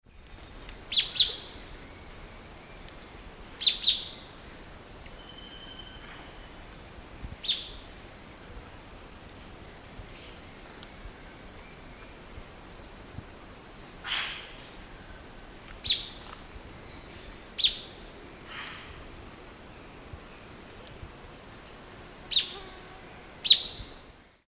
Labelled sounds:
Black-faced Antbird (Myrmoborus myotherinus)
- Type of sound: call
- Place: Allpahuayo-Mishana Reserve, Peru
- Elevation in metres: 120
- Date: 2011-07-31 9:32
- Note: Female on and within 20 cm. of ground. Also possibly a second bird (first two calls?)